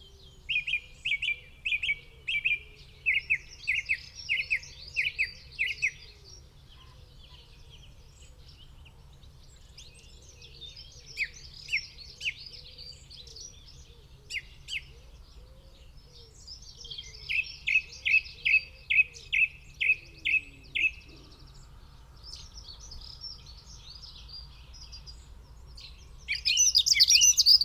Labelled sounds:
Song Thrush (Turdus philomelos)
- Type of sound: song